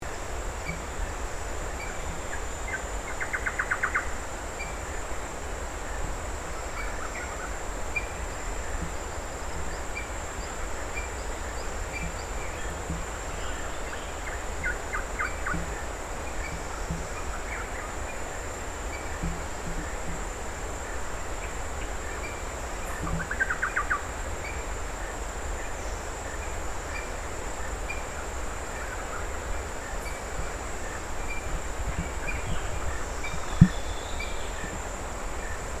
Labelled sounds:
Western Nicator (Nicator chloris)
- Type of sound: song
- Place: Lobeke National Park, Headquarters, Mambele, Cameroon
- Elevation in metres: 550
- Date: 2019-03-15 10:30
- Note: One male heard on forest interior from understory for me, near a small waterfall. Recoridng distance was 10 meters